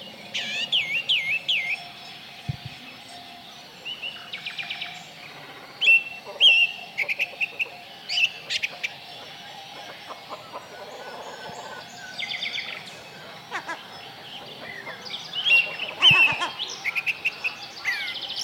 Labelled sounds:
Song Thrush (Turdus philomelos)
- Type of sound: song